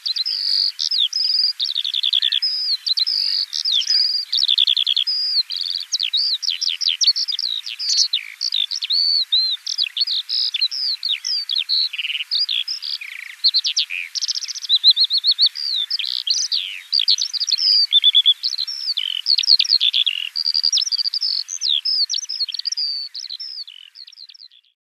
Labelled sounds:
Eurasian Skylark (Alauda arvensis)
- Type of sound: song